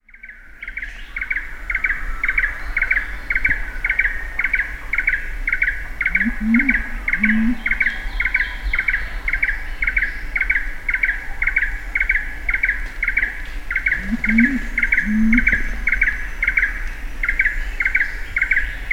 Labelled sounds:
Blue-eared Barbet (Psilopogon duvaucelii)
- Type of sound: song
- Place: Thi Nuey Station, Thung Yai Naresuan Wildlife Sanctuary, Thailand
- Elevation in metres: 800
- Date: 2015-04-15 08:15
- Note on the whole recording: Same recording as XC236493, without low-pass filter